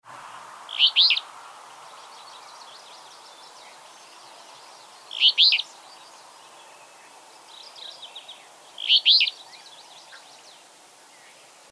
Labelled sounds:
Alder Flycatcher (Empidonax alnorum)
- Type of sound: song
- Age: adult
- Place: Godmanchester, Le Haut-Saint-Laurent, Québec, Canada
- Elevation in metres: 100
- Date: 2019-06-09 07:26